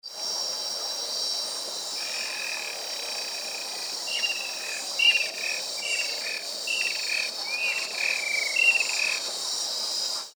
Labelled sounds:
Striped Kingfisher (Halcyon chelicuti)
- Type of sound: duet
- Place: Bugungu Airstrip, Murchinson Falls National Park, Uganda
- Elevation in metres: 750
- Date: 2015-03-12 10:04